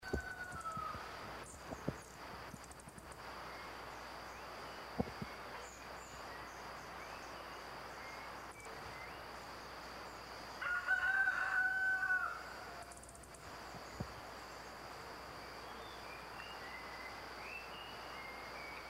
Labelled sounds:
Chestnut-bellied Hummingbird (Saucerottia castaneiventris)
- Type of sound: call
- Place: Soata (Reserva de Aves para Amazilia castaneiventris y Macroagelaius), Colombia
- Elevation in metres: 1980
- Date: 2008-01-01 08:32